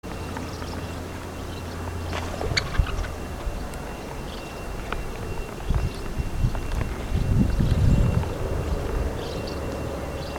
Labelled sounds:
Red-necked Phalarope (Phalaropus lobatus)
- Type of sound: call, flight call
- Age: adult
- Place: Khonuu, Momskiy Natsional'nyy Ulus, Respublika Sakha (Yakutiya), Russian Federation
- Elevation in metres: 200
- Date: 2018-07-12 14:00